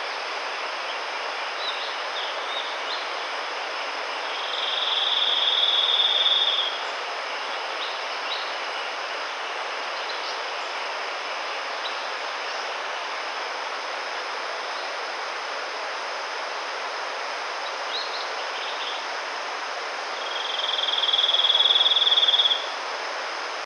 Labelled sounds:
White-breasted Babbler (Stachyris grammiceps)
- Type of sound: song